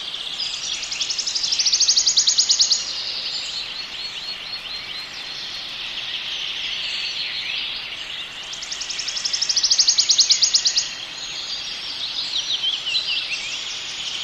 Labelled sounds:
Wood Warbler (Phylloscopus sibilatrix)